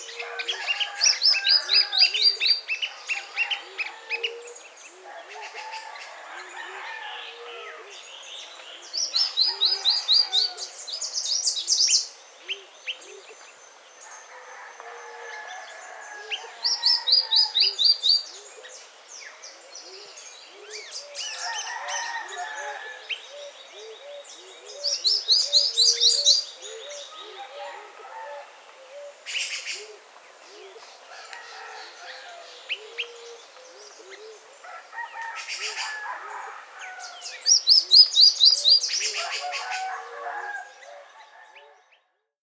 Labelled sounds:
Tropical Gnatcatcher (Polioptila plumbea)
- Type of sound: song
- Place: Mana Dulce, Cundinamarca, Colombia
- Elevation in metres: 380
- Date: 2020-03-25 10:00